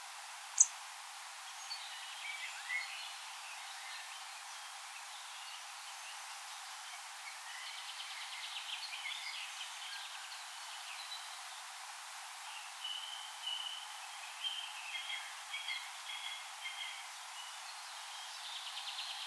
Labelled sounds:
Eurasian Blackcap (Sylvia atricapilla)
- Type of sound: song